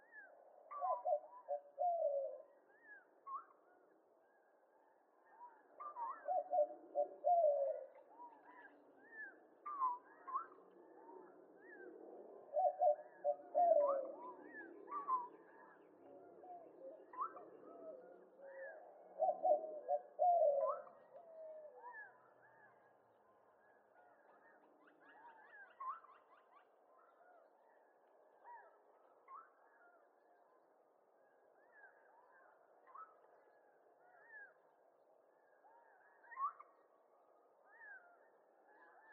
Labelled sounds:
White-winged Dove (Zenaida asiatica)
- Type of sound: song